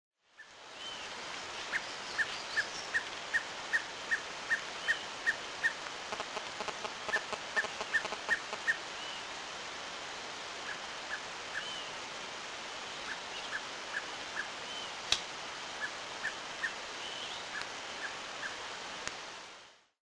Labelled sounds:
White-throated Toucanet (Aulacorhynchus albivitta)
- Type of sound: call
- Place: Colombia, Tolima, Ibague, Ambala parte alta, Bosque andino
- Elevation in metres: 2350
- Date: 2007-08-28 6:20